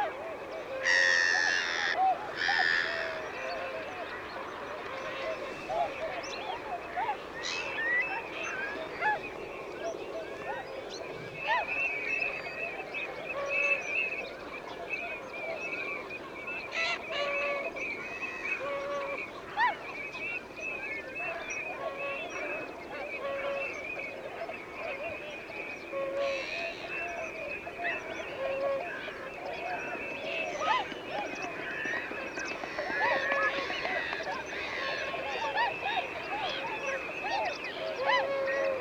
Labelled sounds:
Tundra Swan (Cygnus columbianus)